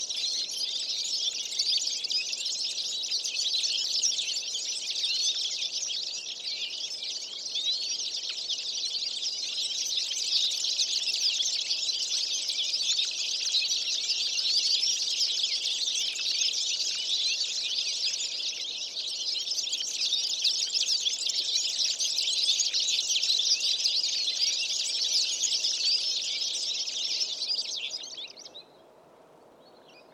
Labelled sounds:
Cape Canary (Serinus canicollis)
- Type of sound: song
- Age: adult
- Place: Makana Local Municipality (near Makhanda), Western District, Eastern Cape, South Africa
- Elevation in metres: 650
- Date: 2021-08-14 08:30
- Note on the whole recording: A large flock of about 30 canaries were singing from some bushes in a valley on Mountain Drive, Grahamstown. They carried on making this noise for about 10 minutes